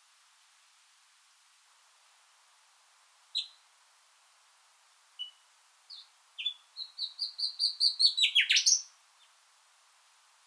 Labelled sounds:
Noisy Scrubbird (Atrichornis clamosus)
- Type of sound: song